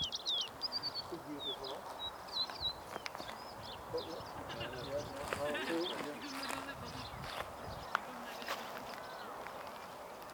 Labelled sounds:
Rufous-capped Lark (Calandrella eremica)
- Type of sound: song